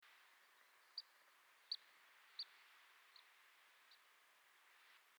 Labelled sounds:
Kentish Plover (Charadrius alexandrinus)
- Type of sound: call, flight call
- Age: adult
- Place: 碧海金沙, Fengxian, Shanghai, Shanghai, China
- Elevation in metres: 0
- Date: 2023-08-26 8:13